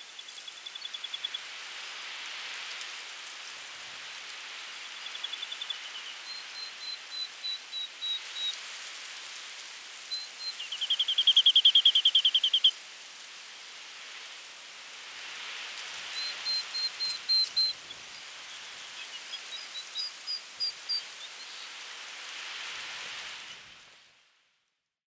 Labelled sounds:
Cricket Warbler (Spiloptila clamans)
- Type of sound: call, song
- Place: Oued Jenna, Western Sahara, Morocco
- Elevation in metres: 279
- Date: 2014-03-05 10:00